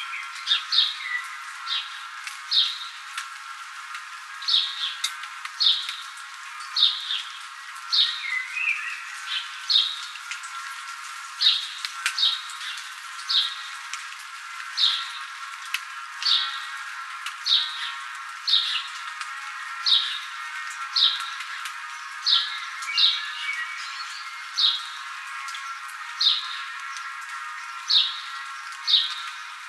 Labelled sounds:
House Sparrow (Passer domesticus)
- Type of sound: song